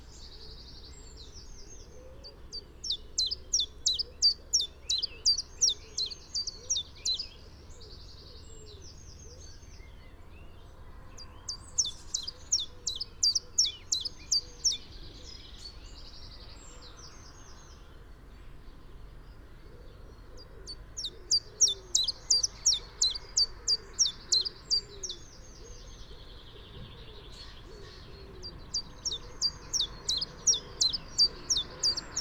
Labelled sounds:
Common Chiffchaff (Phylloscopus collybita)
- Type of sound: call, song
- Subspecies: collybita
- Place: Ryedale District (near Helperthorpe), North Yorkshire, England, United Kingdom
- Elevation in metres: 80
- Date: 2023-04-01 07:07